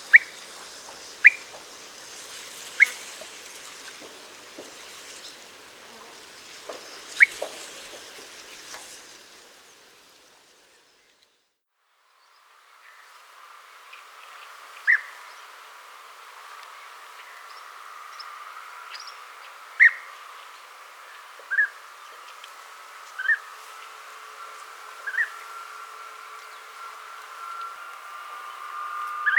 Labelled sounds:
European Bee-eater (Merops apiaster)
- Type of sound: call